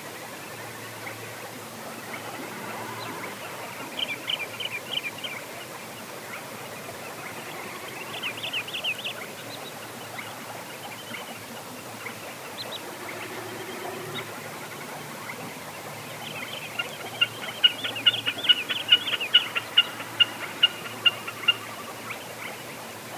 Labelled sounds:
Common Snipe (Gallinago gallinago)
- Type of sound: song